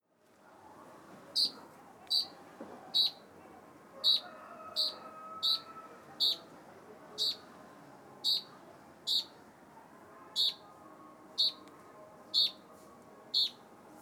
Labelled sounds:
Canyon Wren (Catherpes mexicanus)
- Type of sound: alarm call
- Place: Santa María Ahuacatitlán, Cuernavaca, Morelos, Mexico
- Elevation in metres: 2000
- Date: 2015-11-22 13:03
- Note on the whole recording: Bird perched at an old brick wall. The alarm call was due to the presence of recordist in the site. At first, the bird was near the recordist, but then it moved away. Distance from recorder 5 m. The brick wall is covered by a vine plant of Hedera sp. The site is an old garden placed in a suburban neighborhood near to a pine-oak forest.Vegetation is composed by typical garden plants such as grass, citrus trees (orange, lemon), peach trees, and fence bushes, such as Hibiscus sp., Pachystachys luetea, Euphorbia pulcherrima and Bougainvillea sp. Also there are wild plants, such as Wigandia and Senecio shrubs. The recording was not modified, except by fade-in and fade-out effect. I preffered leave the background noise to contextualize the sorroundings